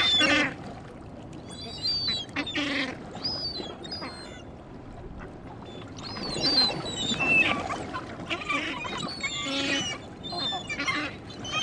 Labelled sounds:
Caspian Gull (Larus cachinnans)
- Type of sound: Call